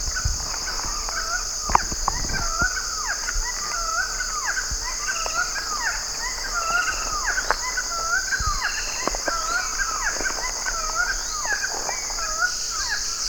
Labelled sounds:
Helmeted Friarbird (Philemon buceroides)
- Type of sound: song
- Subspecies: neglectus
- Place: Kisol, Flores, Indonesia
- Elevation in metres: 150
- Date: 1997-08-13